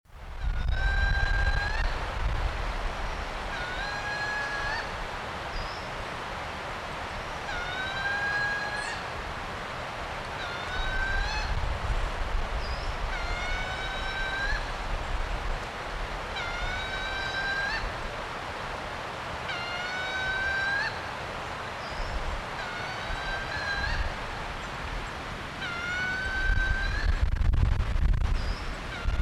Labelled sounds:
Grey-breasted Mountain Toucan (Andigena hypoglauca)
- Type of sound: song
- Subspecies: hypoglauca
- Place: Área La Ceja/Toche, Colombia
- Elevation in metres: 2800
- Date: 1998-07-13